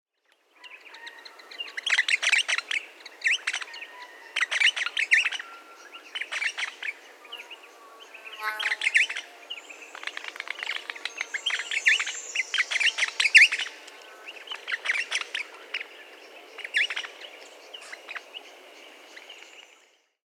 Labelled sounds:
Green Rosella (Platycercus caledonicus)
- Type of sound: call
- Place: Lune River, Huon Valley Council, Tasmania, Australia
- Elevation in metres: 50
- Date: 2020-11-18 08:30
- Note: Chattering